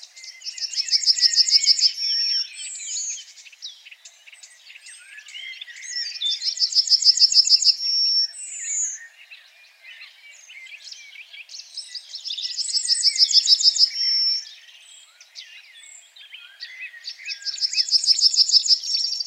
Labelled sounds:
Yellowhammer (Emberiza citrinella)
- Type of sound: song